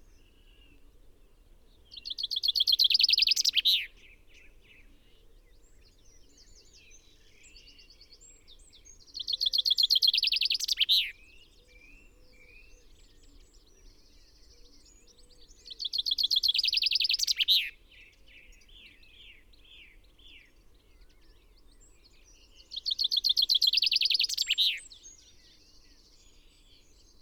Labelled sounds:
Common Chaffinch (Fringilla coelebs)
- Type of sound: song